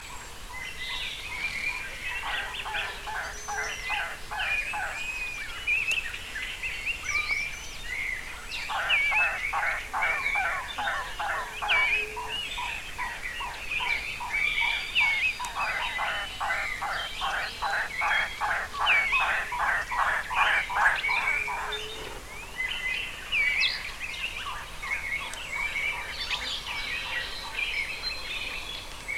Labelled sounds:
Elegant Trogon (Trogon elegans)
- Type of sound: song
- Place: El Jacal de San Antonio area, Colima, Mexico
- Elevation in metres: 1000
- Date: 2002-03-27 09:00